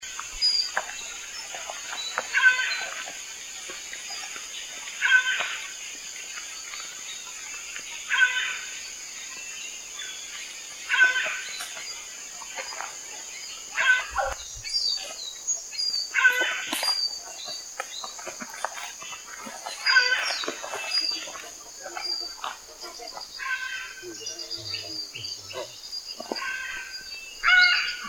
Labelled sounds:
Flores Crow (Corvus florensis)
- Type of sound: call
- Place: Kisol, Flores, Indonesia
- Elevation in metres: 160
- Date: 2015-06-24 09:00